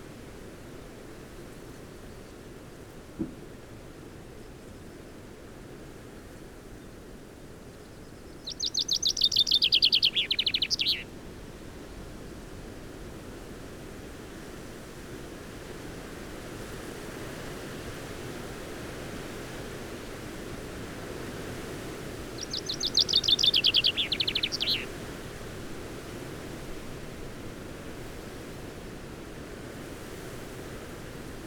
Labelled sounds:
Common Chaffinch (Fringilla coelebs)
- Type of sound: song